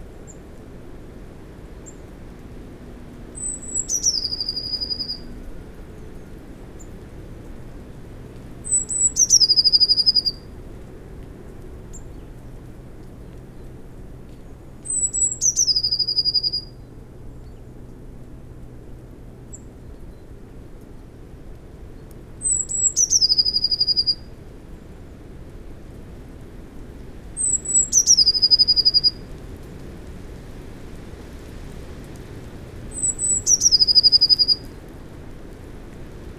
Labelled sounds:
Eurasian Blue Tit (Cyanistes caeruleus)
- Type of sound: song